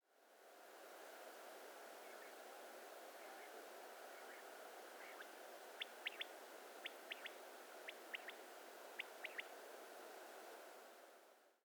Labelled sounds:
Common Quail (Coturnix coturnix)
- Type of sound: flight call, nocturnal flight call, song
- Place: Tychy Hetmańska (near Tychy), Tychy, śląskie, Poland
- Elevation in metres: 260
- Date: 2021-06-19 01:55